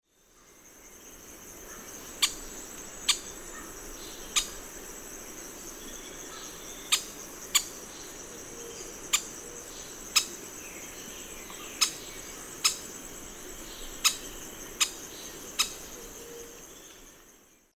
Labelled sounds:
Streaked Flycatcher (Myiodynastes maculatus)
- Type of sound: call
- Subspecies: chapmani
- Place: Manabí: Río Ayampe, Ecuador
- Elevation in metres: 50